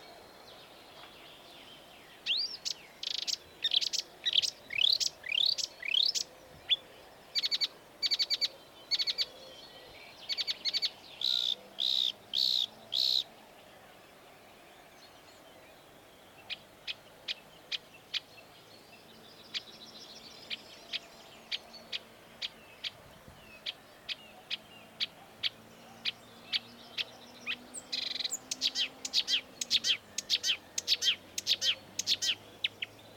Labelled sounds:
Marsh Warbler (Acrocephalus palustris)